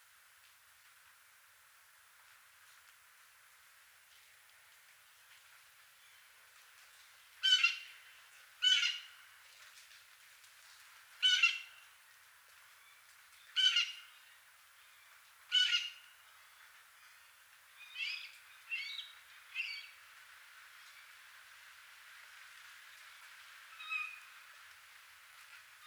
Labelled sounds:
Blue Jay (Cyanocitta cristata)
- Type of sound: call